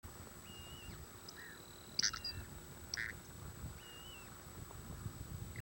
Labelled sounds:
Spectacled Tyrant (Hymenops perspicillatus)
- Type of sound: song
- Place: near Banhado do Vinte-e-Cinco - Rio Grande, Rio Grande do Sul, Brazil
- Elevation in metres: 0
- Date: 2008-07-26 15:35